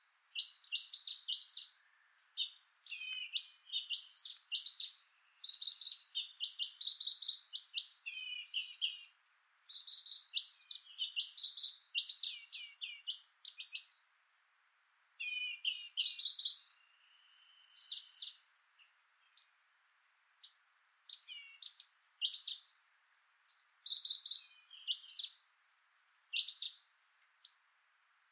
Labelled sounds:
Orange-bellied Euphonia (Euphonia xanthogaster)
- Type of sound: song